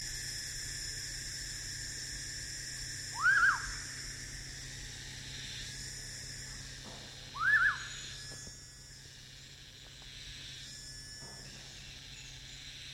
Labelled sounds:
Asian Koel (Eudynamys scolopaceus)
- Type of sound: song
- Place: Siau Island, Indonesia
- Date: 1998-08-05
- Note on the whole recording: Previously published on AVoCet as AV5107. Certainty: slightly less than 100%. ID determined by: species not announced; only E. scolopaceus known from Siau (Coates and Bishop). GPS: Estimate from Google Earth